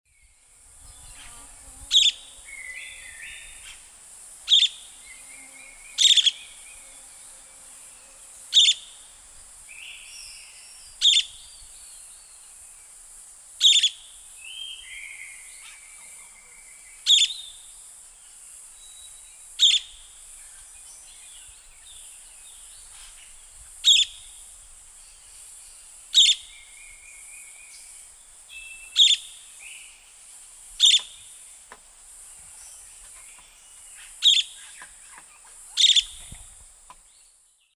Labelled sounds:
Boat-billed Flycatcher (Megarynchus pitangua)
- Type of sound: call
- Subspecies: pitangua
- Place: Sucumbíos: 'Sacha Lodge', n bank Río Napo, Ecuador
- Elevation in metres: 220